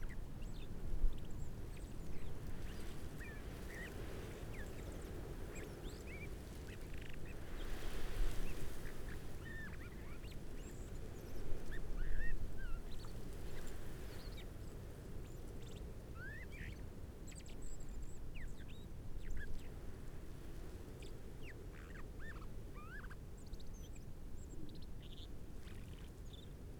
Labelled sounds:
Common Blackbird (Turdus merula)